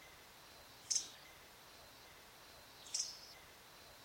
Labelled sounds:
Grey-bellied Tesia (Tesia cyaniventer)
- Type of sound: call
- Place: Nameri National Park, India
- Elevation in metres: 100
- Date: 2015-11-26 07:00